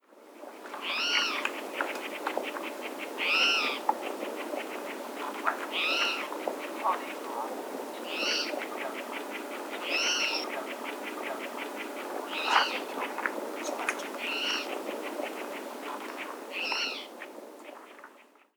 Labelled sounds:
Spotted Towhee (Pipilo maculatus)
- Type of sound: call
- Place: Emory Pass, Gila National Forest (near Winston), Sierra County, New Mexico, United States
- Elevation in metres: 2500
- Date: 2019-08-25 10:26
- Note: (Recorded with Marantz PMD 661, Sennheiser ME66 short shotgun microphone)